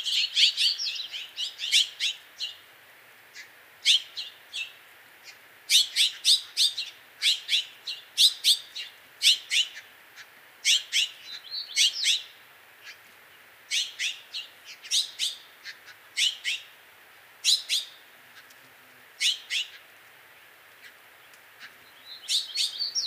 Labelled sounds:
Mexican Jay (Aphelocoma wollweberi)